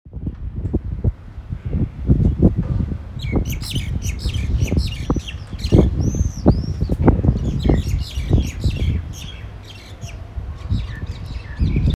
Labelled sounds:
Common Myna (Acridotheres tristis)